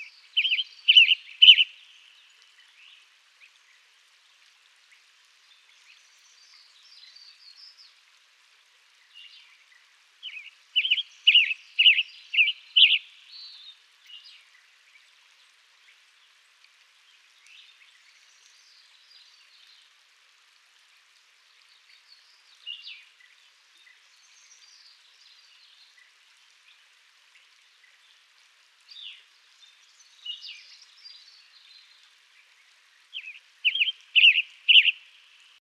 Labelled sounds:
Western Tanager (Piranga ludoviciana)
- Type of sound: song